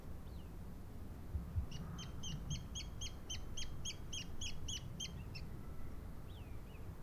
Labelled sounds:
White-throated Tyrannulet (Mecocerculus leucophrys)
- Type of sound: song
- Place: Reserva Natural Parque Jaime Duque, Colombia
- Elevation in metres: 2700
- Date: 2019-03-17 08:30